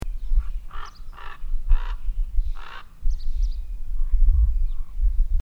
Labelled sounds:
Northern Raven (Corvus corax)
- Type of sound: flight call
- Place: Shop (near Virkie), Shetland Islands, Scotland, United Kingdom
- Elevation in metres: 30
- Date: 2020-04-09 08:00
- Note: Calls from bird flying over; followed by House Sparrow and reply from second more distant Raven